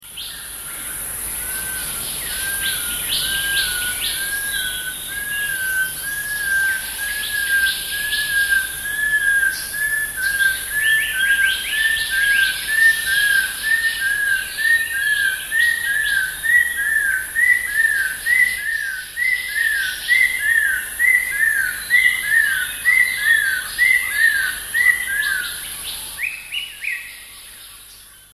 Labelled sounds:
Barred Long-tailed Cuckoo (Cercococcyx montanus)
- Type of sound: song
- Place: Ndundulu, Udzungwa Mts, Iringa Region, Tanzania
- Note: Very typical - this type I call the 'ambulance type' – end of recording ends with the typical “it will rain song type”